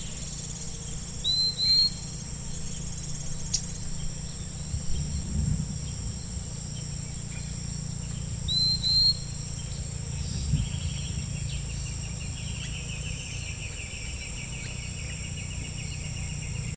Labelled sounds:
Trinidad Euphonia (Euphonia trinitatis)
- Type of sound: song